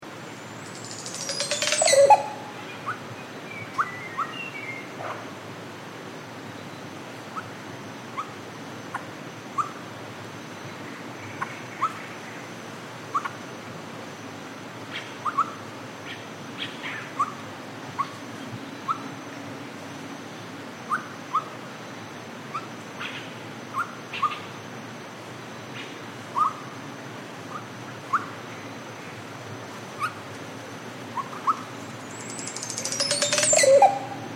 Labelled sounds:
Olive Oropendola (Psarocolius bifasciatus)
- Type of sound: song
- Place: Hotel El Puente, Villa Tunari, Cochabamba, Bolivia
- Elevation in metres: 350
- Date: 1998-05-26 9:44